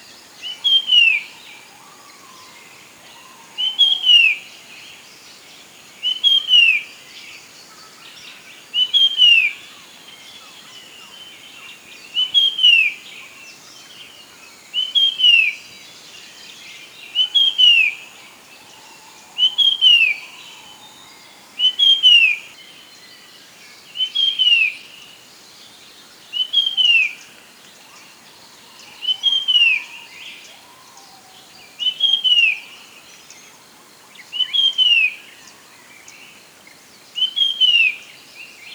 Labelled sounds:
Puff-throated Babbler (Pellorneum ruficeps)
- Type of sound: song